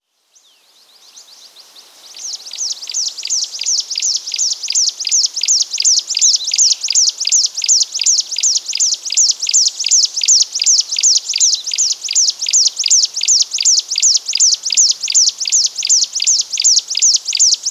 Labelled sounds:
Chinese Leaf Warbler (Phylloscopus yunnanensis)
- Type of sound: song
- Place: 东灵山, Beijing, China
- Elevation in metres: 1800
- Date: 2023-05-28 09:20
- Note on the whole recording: bird singing excitedly, breeding individual